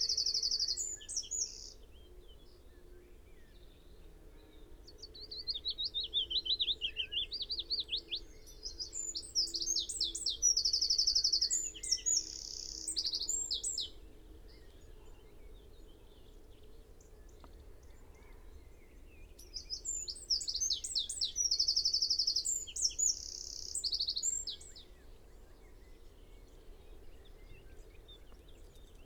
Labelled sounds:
Willow Warbler (Phylloscopus trochilus)